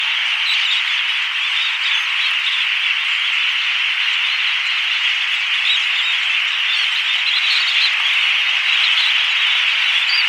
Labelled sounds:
Dunlin (Calidris alpina)
- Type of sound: call
- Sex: female, male
- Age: adult
- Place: Eide Road, Stanwood, Washington, United States
- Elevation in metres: 0
- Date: 2020-11-21 10:08
- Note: Large flock estimated to be 4,000+ in a mudflat of a recently created tidal wetland